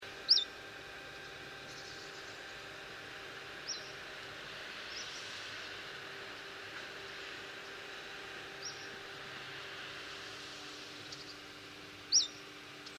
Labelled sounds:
Common Chiffchaff (Phylloscopus collybita)
- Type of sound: call
- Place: El Baix Llobregat (near Esparreguera), Barcelona, Catalunya, Spain
- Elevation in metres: 200
- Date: 2016-10-09 17:43